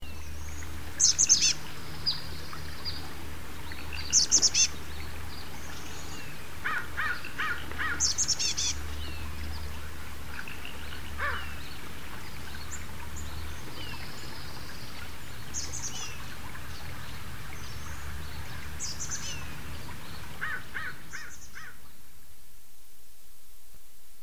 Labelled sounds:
Chestnut-backed Chickadee (Poecile rufescens)
- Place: United States Atascadero, California, Cerro Alto Campground, United States
- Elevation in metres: 311
- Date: 1998-03-14